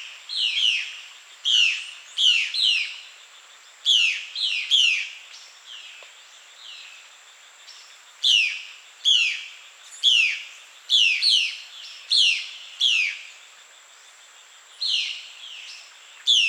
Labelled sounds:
Violaceous Jay (Cyanocorax violaceus)
- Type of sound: song